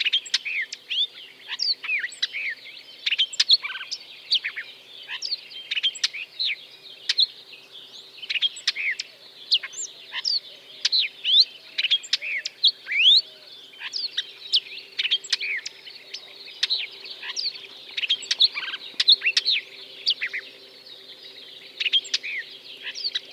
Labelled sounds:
Hooded Oriole (Icterus cucullatus)
- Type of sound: song